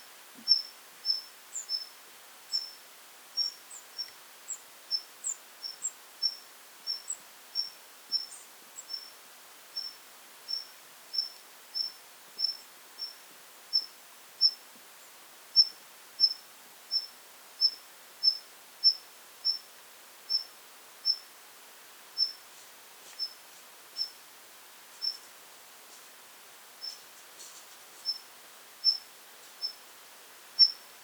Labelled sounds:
Daurian Redstart (Phoenicurus auroreus)
- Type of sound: call